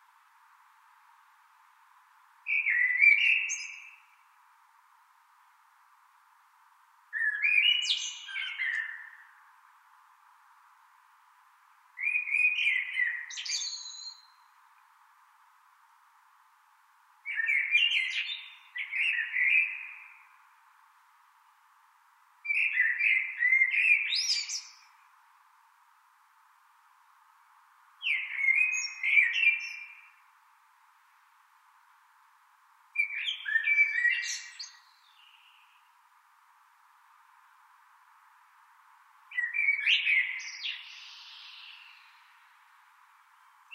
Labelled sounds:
Common Blackbird (Turdus merula)
- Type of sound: song